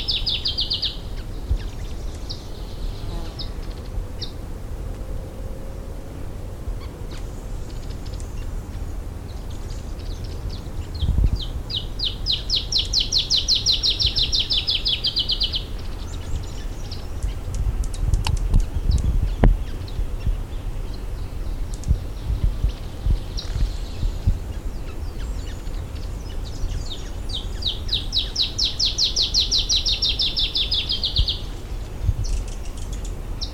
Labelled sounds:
Black-crested Warbler (Myiothlypis nigrocristata)